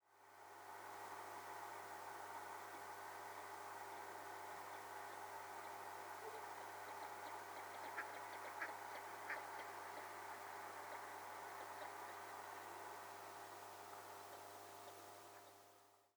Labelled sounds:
Northern Shoveler (Spatula clypeata)
- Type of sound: nocturnal flight call
- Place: Stepnoy, Sozak, South Kazakhstan Province, Kazakhstan
- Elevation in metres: 260
- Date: 2022-04-21 23:09